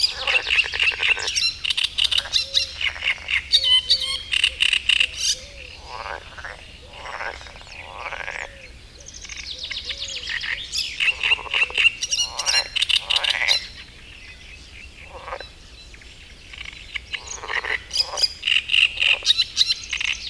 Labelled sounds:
Marsh Frog (Pelophylax ridibundus)
- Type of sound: advertisement call